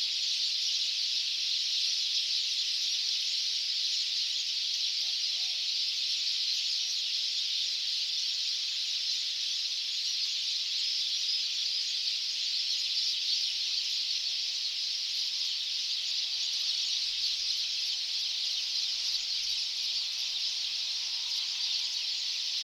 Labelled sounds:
Spanish Sparrow (Passer hispaniolensis)
- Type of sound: call